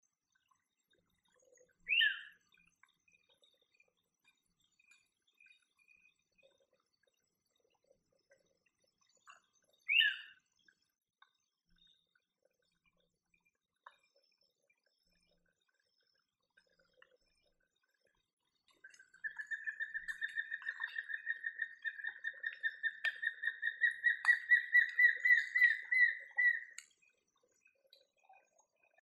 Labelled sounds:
Greyish Mourner (Rhytipterna simplex)
- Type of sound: call, song
- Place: Mata da Ozara, São Sebastião do Tocantins, Tocantins, Brazil
- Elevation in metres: 110
- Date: 2014-06-29 06:30